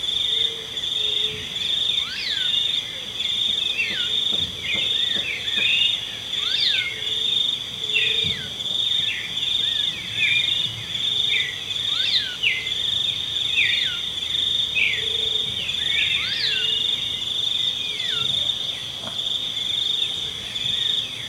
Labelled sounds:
Maranon Spinetail (Synallaxis maranonica)
- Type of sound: call